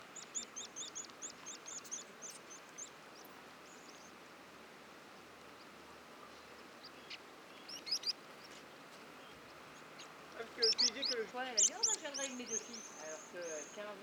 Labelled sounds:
European Rock Pipit (Anthus petrosus)
- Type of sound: alarm call, call, flight call, social calls
- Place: Cost ar Reun, Ouessant, Finistère, Bretagne, France
- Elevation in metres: 20
- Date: 2019-09-21 10:00